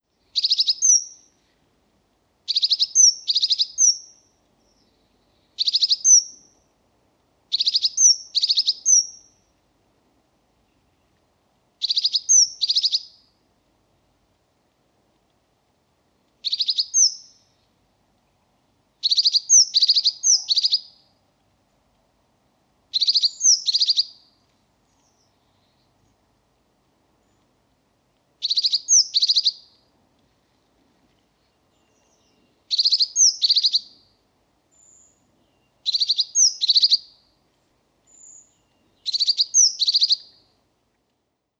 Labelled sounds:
European Crested Tit (Lophophanes cristatus)
- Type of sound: call
- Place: Bådahällan, Umeå Municipality, Västerbotten County, Sweden
- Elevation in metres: 0
- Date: 2023-01-24 08:00